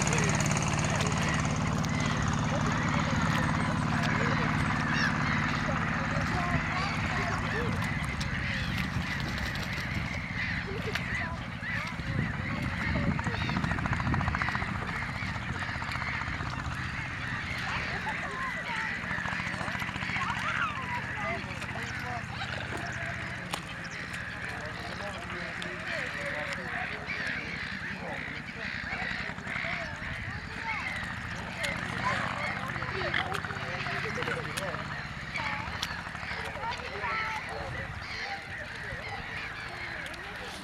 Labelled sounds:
Mute Swan (Cygnus olor)
- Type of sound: call